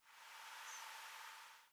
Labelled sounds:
European Pied Flycatcher (Ficedula hypoleuca)
- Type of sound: nocturnal flight call
- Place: Cassen, Landes, Nouvelle-Aquitaine, France
- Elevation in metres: 50
- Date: 2020-07-25 05:55
- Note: high pass filter (1200 Hz 12db), fade in, fade out, amplification +20db